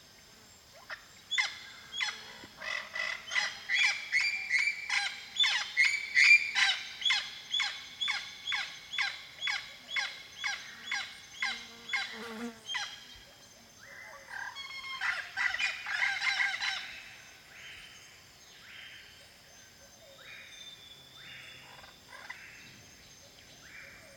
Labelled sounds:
Orange-winged Amazon (Amazona amazonica)